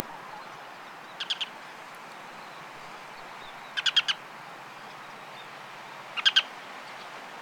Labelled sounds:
Ruddy Turnstone (Arenaria interpres)
- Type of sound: Call
- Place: Plymouth Beach, Plymouth, Plymouth County, Massachusetts, United States
- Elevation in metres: 0
- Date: 2010-07-21